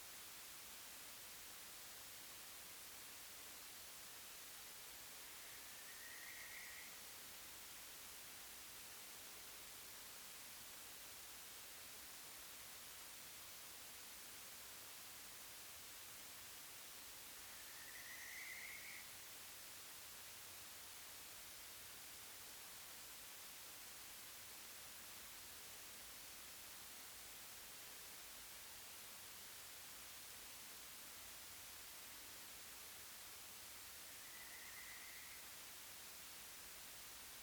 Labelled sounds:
Western Barn Owl (Tyto alba)
- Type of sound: nocturnal flight call